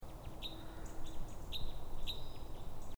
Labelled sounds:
Red Crossbill (Loxia curvirostra)
- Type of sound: call
- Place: Great Britain, Northamptonshire, England, United Kingdom
- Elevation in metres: 80
- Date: 2020-12-30 09:00